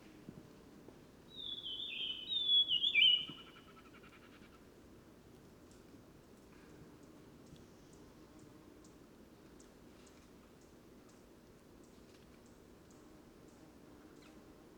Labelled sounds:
Dusky Fulvetta (Schoeniparus brunneus)
- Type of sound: song
- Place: Nanheng, Taiwan
- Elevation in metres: 1500
- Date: 2021-02-24 17:00